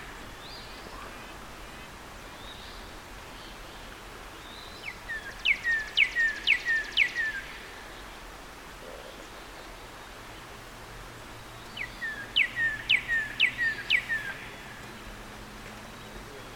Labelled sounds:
Northern Cardinal (Cardinalis cardinalis)
- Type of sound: song